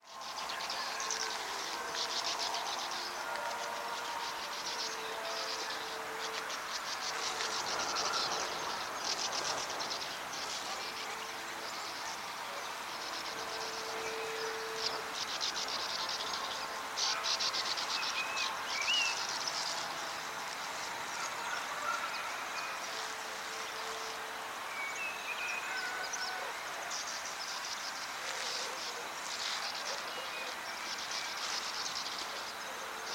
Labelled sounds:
Sand Martin (Riparia riparia)
- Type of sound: flight call
- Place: Briteiros (Santo Estêvão), Guimarães, Braga, Portugal
- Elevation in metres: 130
- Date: 2024-04-07 15:48